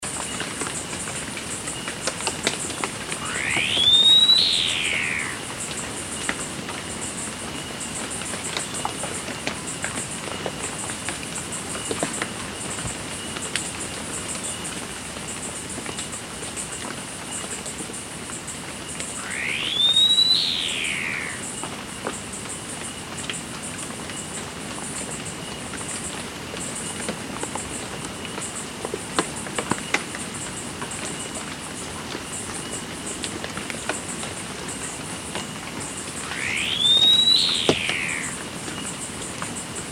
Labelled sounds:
Swallow-tailed Nightjar (Uropsalis segmentata)
- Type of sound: song
- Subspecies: segmentata
- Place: Pichincha: Tandayapa ridge 3 km SSW Tandayapa, Ecuador
- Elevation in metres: 2300
- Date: 1997-03-24